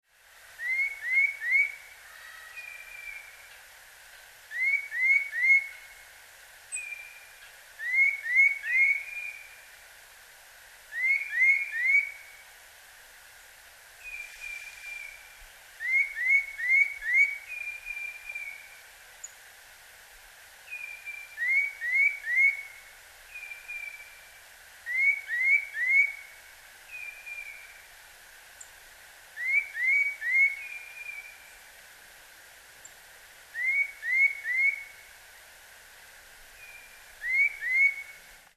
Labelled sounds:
Tufted Titmouse (Baeolophus bicolor)
- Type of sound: song
- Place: Lower Moreland (near Huntingdon Valley), Montgomery, Pennsylvania, United States
- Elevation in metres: 40
- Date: 2013-02-16 07:30